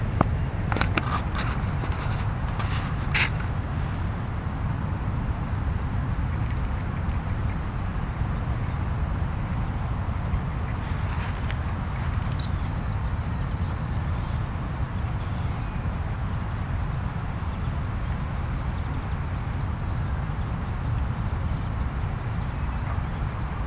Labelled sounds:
Western Yellow Wagtail (Motacilla flava)
- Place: Dar Bouazza, Casablanca-Settat, Morocco
- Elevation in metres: 0
- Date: 2021-12-14 10:00